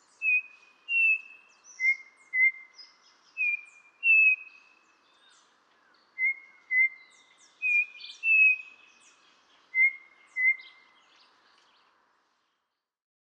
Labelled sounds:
Yellow-backed Oriole (Icterus chrysater)
- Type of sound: song